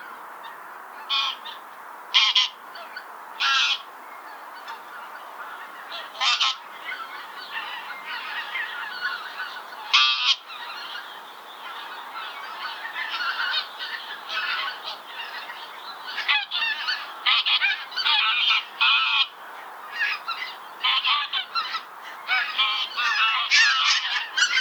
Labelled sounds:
Greater White-fronted Goose (Anser albifrons)
- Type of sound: flight call